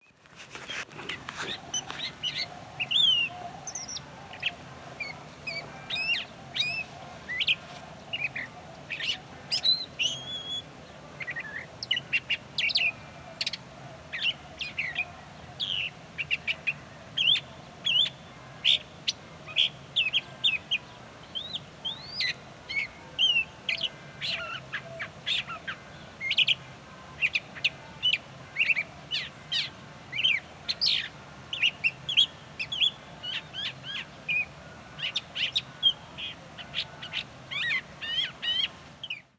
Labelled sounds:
Crissal Thrasher (Toxostoma crissale)
- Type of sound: song
- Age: adult
- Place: Bosque del Apache NWR, Socorro Co., NM. Visitors Center, United States
- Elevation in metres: 1400
- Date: 2021-01-14 9:58
- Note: Same as XC616586, natural vocalization from the top of a 20 foot tall tree